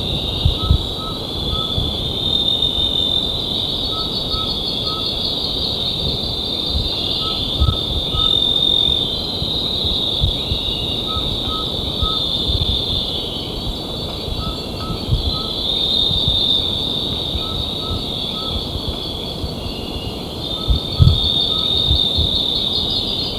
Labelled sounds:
Subtropical Pygmy Owl (Glaucidium parkeri)
- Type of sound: song